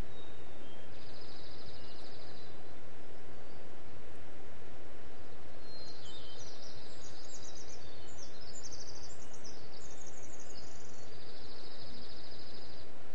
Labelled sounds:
Pacific Wren (Troglodytes pacificus)
- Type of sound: song